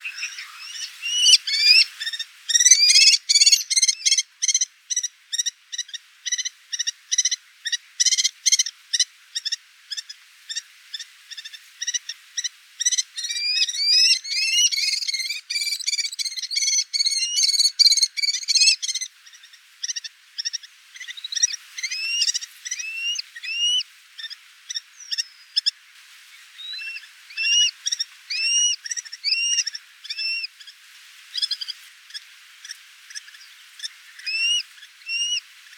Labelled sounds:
Red-footed Falcon (Falco vespertinus)
- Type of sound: call
- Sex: female, male
- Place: Comuna Maliuc, Județul Tulcea, Romania
- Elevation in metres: 0
- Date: 2014-05-09 12:00